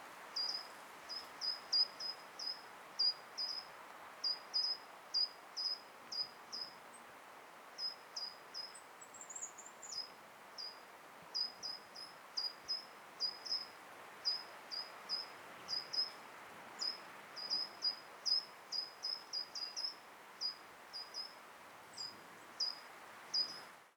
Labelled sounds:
Short-toed Treecreeper (Certhia brachydactyla)
- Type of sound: call